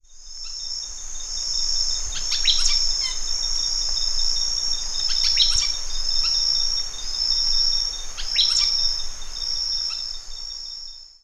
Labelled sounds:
Chestnut-breasted Chlorophonia (Chlorophonia pyrrhophrys)
- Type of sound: call
- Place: Montezuma Peak Road, Pueblo Rico, Risaralda, W Andes - Tatama National Park, Colombia
- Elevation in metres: 1800